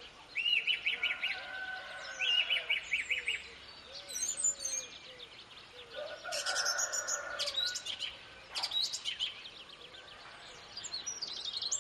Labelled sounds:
Song Thrush (Turdus philomelos)
- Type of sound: song